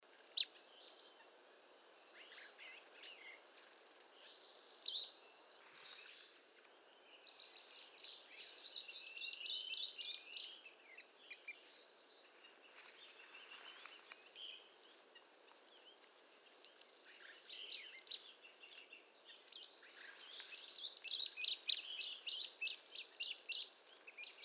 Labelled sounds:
Northern Tufted Flycatcher (Mitrephanes phaeocercus)
- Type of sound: call
- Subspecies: tenuirostris
- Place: Mesa El Campanero, Yécora, Sonora, Mexico
- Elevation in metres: 2100
- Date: 2018-05-17 05:57
- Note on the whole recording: Four birds at medium height, repeated chases by two or three birds with interaction calls; presumably the collision of two territories; bill snap after 0:25